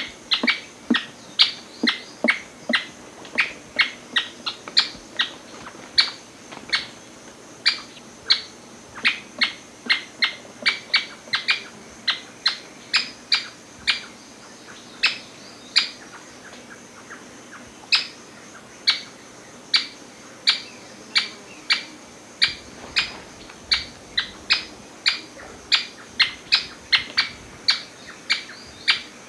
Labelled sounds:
Straight-billed Woodcreeper (Dendroplex picus)
- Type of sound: call